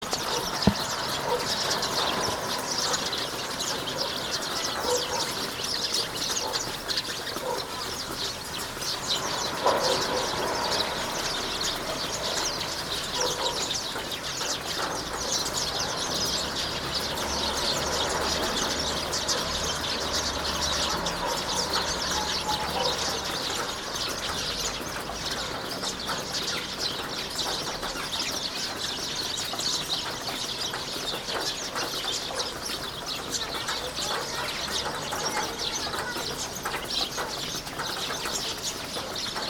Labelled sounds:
Eurasian Tree Sparrow (Passer montanus)
- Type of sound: choral chirping
- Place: Cheboksary, gorod Cheboksary, Chuvashia, Russian Federation
- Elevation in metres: 160
- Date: 2013-10-02 14:00